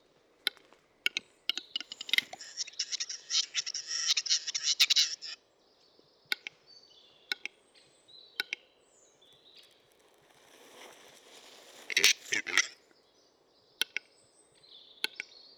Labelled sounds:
Western Capercaillie (Tetrao urogallus)
- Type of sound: song
- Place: Bellefontaine, Jura, Bourgogne-Franche-Comté, France
- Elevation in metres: 1100
- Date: 2021-04-23 07:00